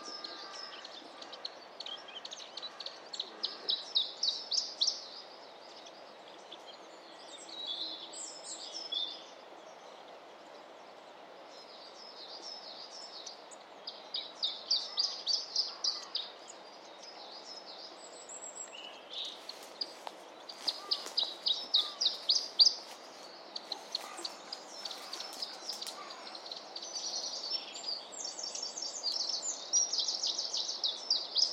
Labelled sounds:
Iberian Chiffchaff (Phylloscopus ibericus)
- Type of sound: subsong